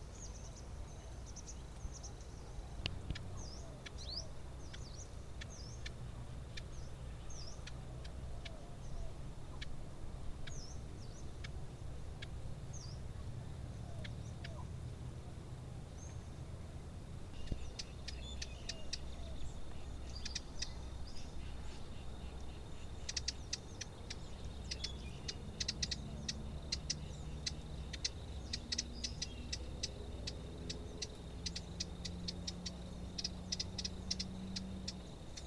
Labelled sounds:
Baikal Bush Warbler (Locustella davidi)
- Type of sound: call, song
- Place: Nam Kham Nature Reserve, Chiang Saen District, Chiang Rai, Thailand
- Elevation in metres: 360
- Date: 2008-11-29 07:55